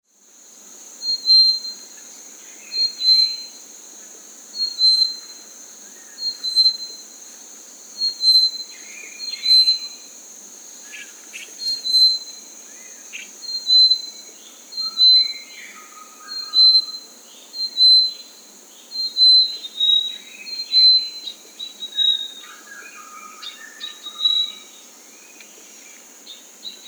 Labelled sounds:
Jameson's Wattle-eye (Platysteira jamesoni)
- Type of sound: call, song
- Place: Kirimia, Semuliki National Park, Bundibugyo, Western Region, Uganda
- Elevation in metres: 700
- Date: 2015-03-07 09:19
- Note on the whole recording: See XC283017. Habitat: primary evergreen forest